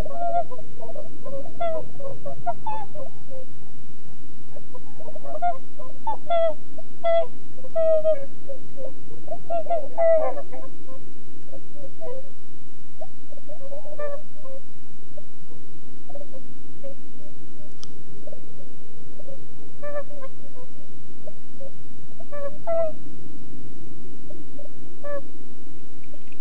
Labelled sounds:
Whooper Swan (Cygnus cygnus)
- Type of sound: call